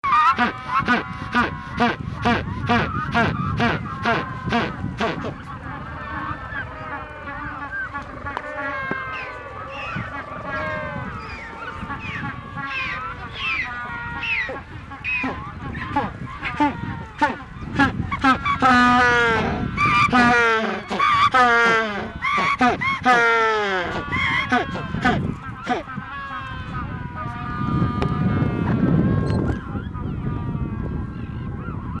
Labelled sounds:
Magellanic Penguin (Spheniscus magellanicus)
- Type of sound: song
- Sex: male
- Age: adult
- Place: Isla Martillo, Estancia Haberton, Tierra del Fuego, Argentina
- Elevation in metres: 0
- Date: 2020-01-14 10:30